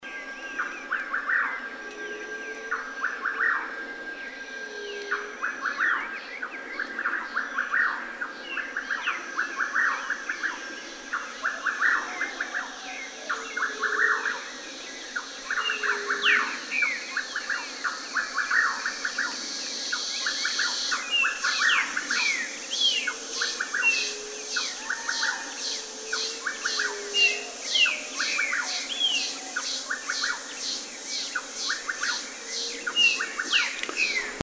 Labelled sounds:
Rufous Nightjar (Antrostomus rufus)
- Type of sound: song
- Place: Chapada Diamantina. Lençóis/Capão trail, Brazil
- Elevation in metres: 1000
- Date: 2001-11-24 04:52
- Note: at least two individuals singing